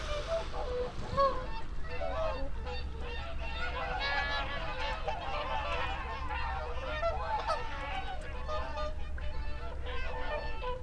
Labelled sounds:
Whooper Swan (Cygnus cygnus)